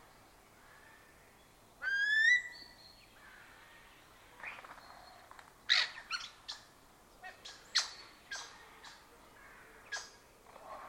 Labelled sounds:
Common Starling (Sturnus vulgaris)
- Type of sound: song